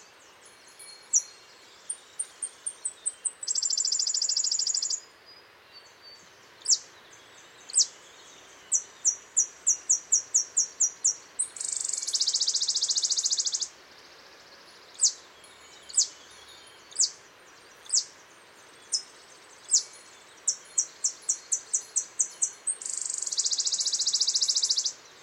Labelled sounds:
Gansu Leaf Warbler (Phylloscopus kansuensis)
- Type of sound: song